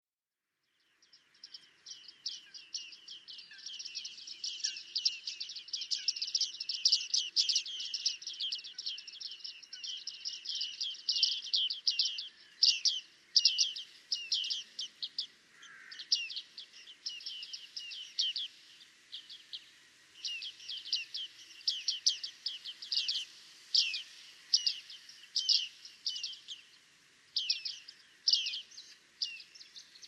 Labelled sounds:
Bearded Reedling (Panurus biarmicus)